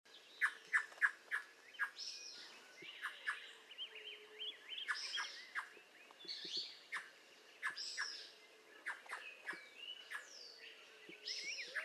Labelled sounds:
Rufous-backed Thrush (Turdus rufopalliatus)
- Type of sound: alarm call
- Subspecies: rufopalliatus
- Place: Cañón Cieneguilla, Alamos, Sonora, MX, Mexico
- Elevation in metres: 400
- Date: 2018-07-22 05:47
- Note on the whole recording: alarm calls of two birds, chuck by one, and whistle calls by the other; interval altered at 2:24; cause of alarm not obvious